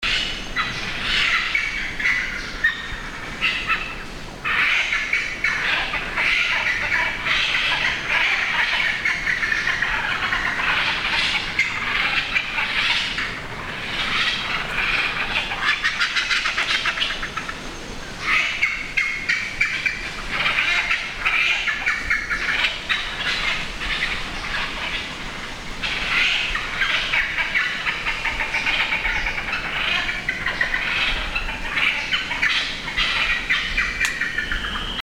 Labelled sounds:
Dark-winged Trumpeter (Psophia viridis)
- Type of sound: alarm call, call, song
- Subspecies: interjecta
- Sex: female, male
- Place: Parauapebas, Para, Brazil
- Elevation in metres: 240
- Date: 2011-09-17 11:00